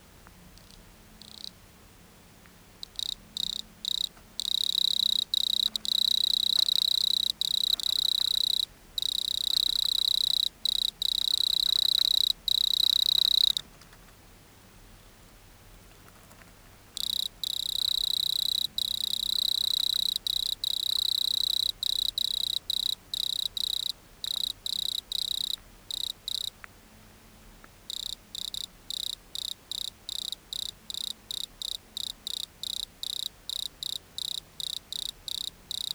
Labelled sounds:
Wood Cricket (Nemobius sylvestris)
- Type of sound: courtship song
- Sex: male
- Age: adult
- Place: Appennino Tosco Emiliano (LU), Passo Radici, loc1, Italy
- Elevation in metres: 1500
- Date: 2001-10-01 22:50
- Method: studio recording
- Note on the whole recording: Courtship song, specimen AO, 22°C